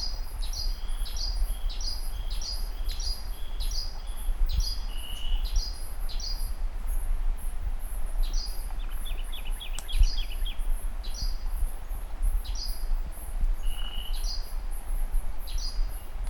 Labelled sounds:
African Blue Flycatcher (Elminia longicauda)
- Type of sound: song